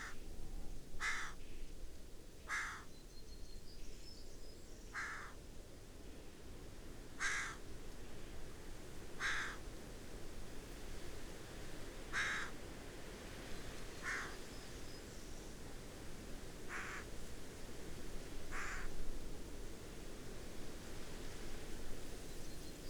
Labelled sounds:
Carrion Crow (Corvus corone)
- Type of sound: call
- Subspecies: corone
- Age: juvenile
- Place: Ryedale District (near West Lutton), North Yorkshire, England, United Kingdom
- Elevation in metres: 90
- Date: 2022-07-13 07:18